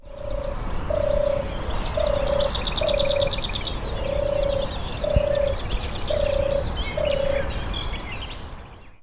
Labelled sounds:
European Turtle Dove (Streptopelia turtur)
- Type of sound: song
- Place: Polanica-Zdrój, kłodzki, Województwo dolnośląskie, Poland
- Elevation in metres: 380
- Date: 2019-05-02 06:30
- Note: Countryside, low pass filter 1500 Hz, 6 dB, ZOOM H1n